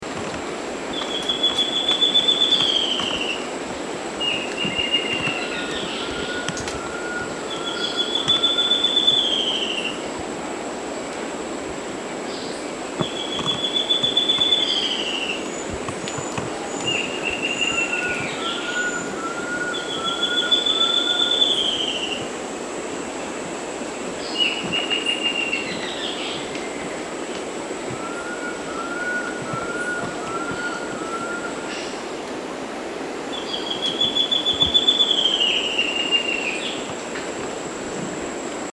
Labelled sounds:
Rufous-faced Antbird (Myrmelastes rufifacies)
- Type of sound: song
- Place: Novo Progresso, State of Pará, Brazil
- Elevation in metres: 260
- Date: 2019-06-18 06:30